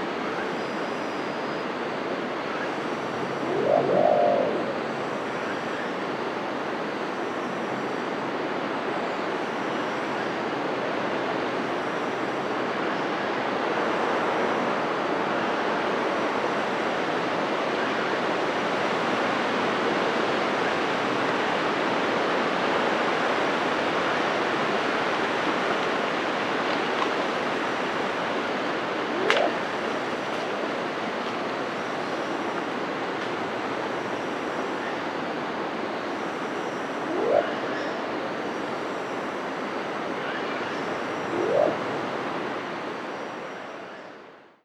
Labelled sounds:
Green Imperial Pigeon (Ducula aenea)
- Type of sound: song